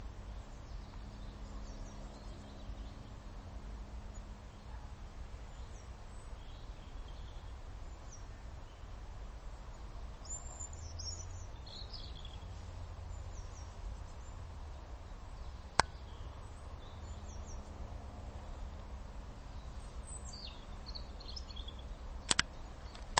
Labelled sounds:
European Robin (Erithacus rubecula)
- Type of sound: song
- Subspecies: rubecula
- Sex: male
- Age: adult
- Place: Gmina Kęty (near Kęty), Powiat oświęcimski, Małopolskie, Poland
- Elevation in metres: 280
- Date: 2021-04-27 17:29
- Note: singing very closely